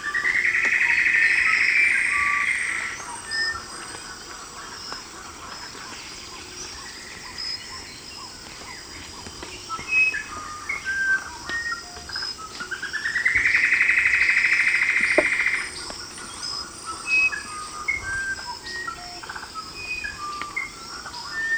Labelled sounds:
Musician Wren (Cyphorhinus arada)
- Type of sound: song